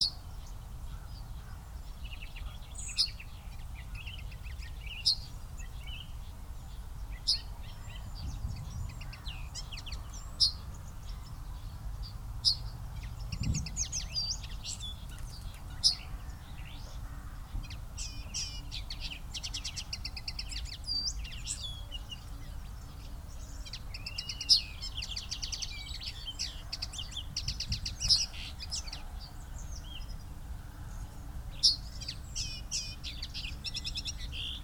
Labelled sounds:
Yellowhammer (Emberiza citrinella)
- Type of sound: call
- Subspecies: citrinella
- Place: Ryedale District, (near Helperthorpe), North Yorkshire, England, United Kingdom
- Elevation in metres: 80
- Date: 0202-03-24 07:42